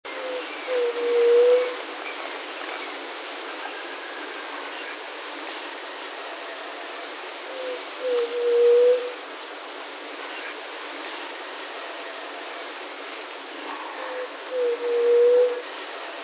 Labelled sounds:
White-tipped Dove (Leptotila verreauxi)
- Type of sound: song
- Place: Lamanai Archaeological Site, Indian Church Village, Orangewalk Distric, Belize
- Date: 2005-03-23